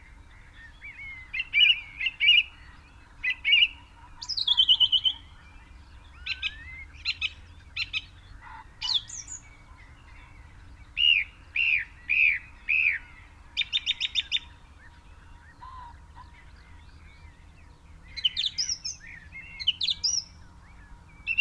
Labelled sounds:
Song Thrush (Turdus philomelos)
- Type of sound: song